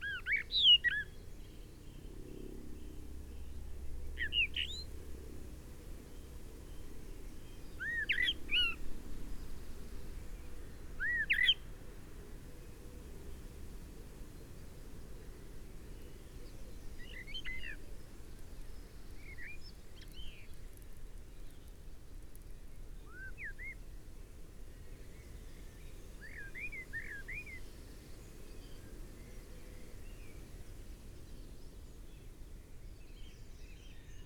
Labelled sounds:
Common Blackbird (Turdus merula)
- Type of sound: song